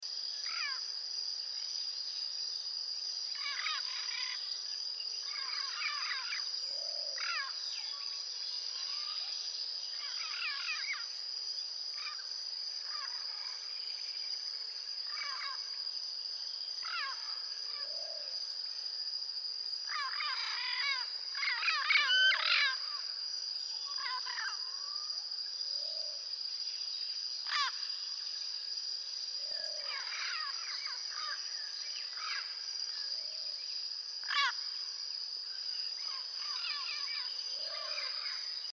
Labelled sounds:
Turquoise-fronted Amazon (Amazona aestiva)
- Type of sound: call
- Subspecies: xanthopteryx
- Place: Refugio Volcanes, Samaipata, Florida, Santa Cruz Department, Bolivia
- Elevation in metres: 1000
- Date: 2021-11-24 06:17